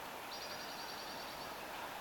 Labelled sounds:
Common Blackbird (Turdus merula)
- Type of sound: alarm call
- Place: Cuenca de Pamplona (near Pamplona), Navarra, Navarra, Spain
- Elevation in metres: 440
- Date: 2020-02-06 05:30